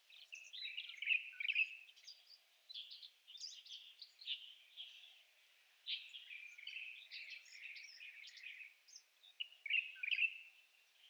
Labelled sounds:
Black-faced Bunting (Emberiza spodocephala)
- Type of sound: subsong